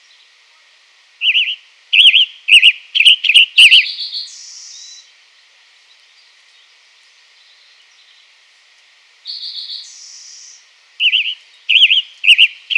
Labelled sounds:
Flame-colored Tanager (Piranga bidentata)
- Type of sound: song